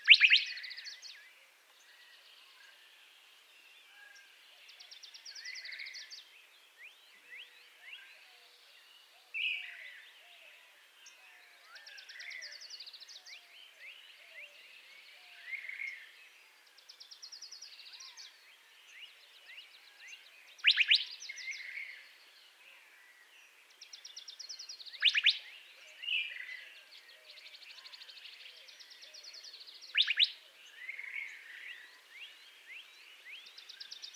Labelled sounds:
Curve-billed Thrasher (Toxostoma curvirostre)